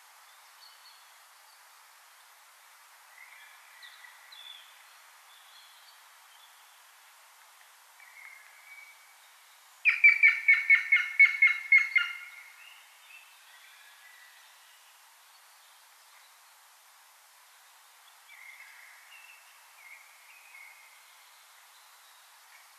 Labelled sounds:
Grey-headed Woodpecker (Picus canus)